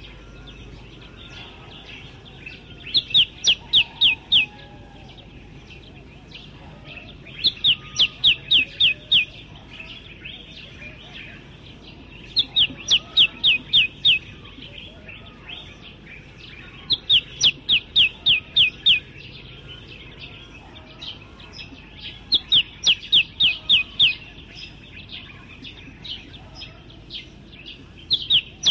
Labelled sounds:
Splendid Sunbird (Cinnyris coccinigastrus)
- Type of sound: song